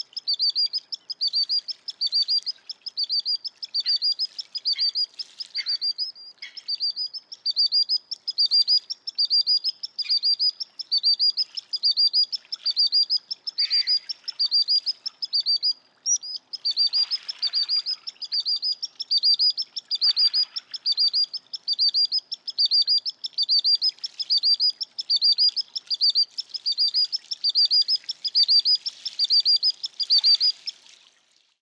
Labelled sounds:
Common Sandpiper (Actitis hypoleucos)
- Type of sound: song